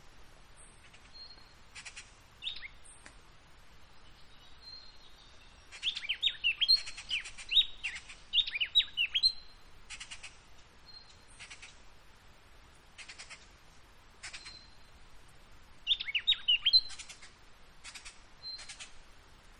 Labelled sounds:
Grey-breasted Wood Wren (Henicorhina leucophrys)
- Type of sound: song